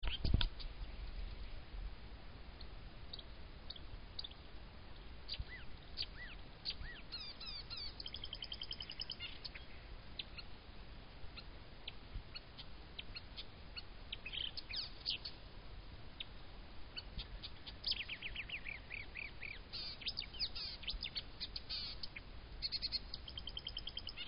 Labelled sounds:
Marsh Warbler (Acrocephalus palustris)
- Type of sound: song
- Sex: male
- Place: Nyköping--Flygrakan, Sweden
- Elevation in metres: 0
- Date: 2022-06-08 01:25